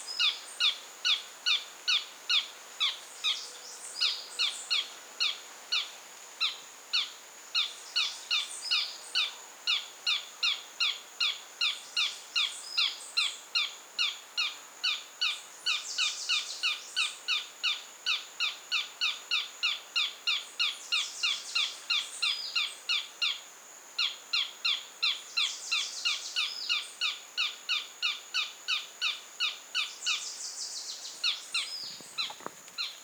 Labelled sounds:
Saffron-crested Tyrant-Manakin (Neopelma chrysocephalum)
- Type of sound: call